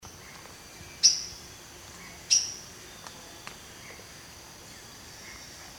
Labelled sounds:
Grey-throated Leaftosser (Sclerurus albigularis)
- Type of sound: call
- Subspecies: zamorae
- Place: Napo: Napo Galeras, Ecuador
- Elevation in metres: 1175
- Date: 2005-09-29 08:35